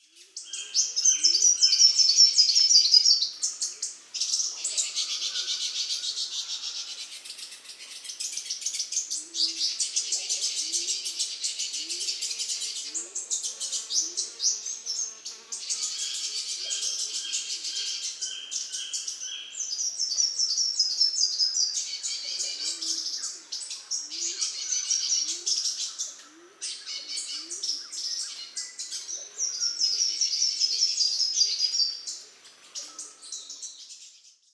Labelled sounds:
Large-billed Scrubwren (Sericornis magnirostra)
- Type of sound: song
- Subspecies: viridior
- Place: Daintree National Park (near Kimberley), Queensland, Australia
- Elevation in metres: 160
- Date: 2013-11-02 07:00